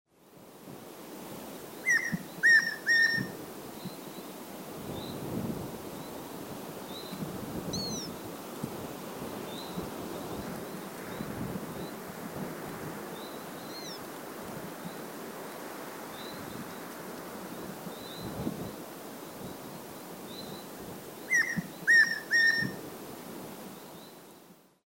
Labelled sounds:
Tawny Antpitta (Grallaria quitensis)
- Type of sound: song
- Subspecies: quitensis
- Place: Páramos de Yacuambi, Yacuambi, Zamora Chinchipe, Ecuador
- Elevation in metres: 3300
- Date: 2014-09-24 11:30